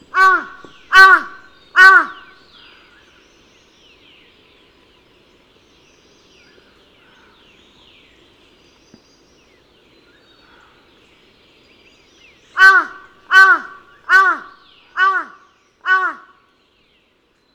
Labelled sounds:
Large-billed Crow (Corvus macrorhynchos)
- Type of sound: call
- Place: Lalashan, Taiwan
- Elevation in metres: 1500
- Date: 2021-04-07 07:00